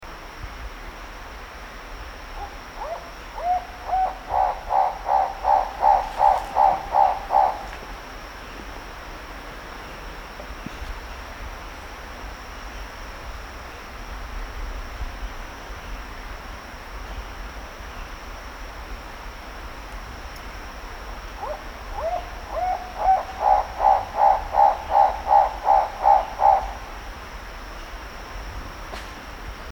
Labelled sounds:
Black-billed Turaco (Tauraco schuettii)
- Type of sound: call
- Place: Bwindi NP, Uganda
- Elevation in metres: 1800
- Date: 2009-08-09 10:00